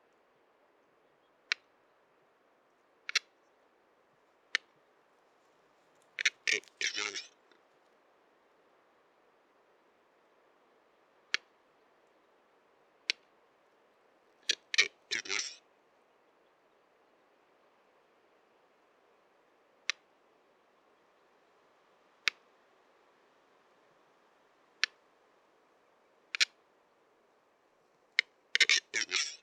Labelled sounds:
Western Capercaillie (Tetrao urogallus)
- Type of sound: song